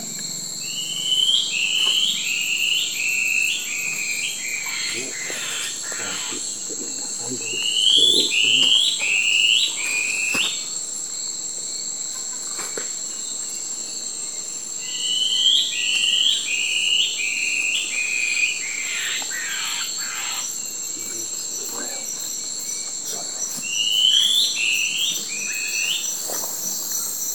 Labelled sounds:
White-throated Antbird (Oneillornis salvini)
- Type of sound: song
- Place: Humaitá, Amazonas, Brazil
- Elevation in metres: 80
- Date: 2018-07-29 07:30
- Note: Palm-dominated terra firme understorey